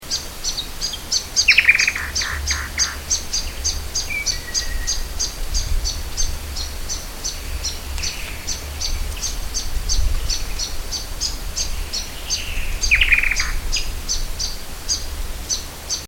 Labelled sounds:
Fuscous Honeyeater (Ptilotula fusca)
- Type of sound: call, song
- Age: adult
- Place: Guildford, Hepburn Shire, Victoria, Australia
- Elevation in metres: 360
- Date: 2006-03-07 14:00
- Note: Recorded with Sony Minidisc MZ-R700; fed via iMic to iMac G4 set for aiff format; normalized; converted to mp3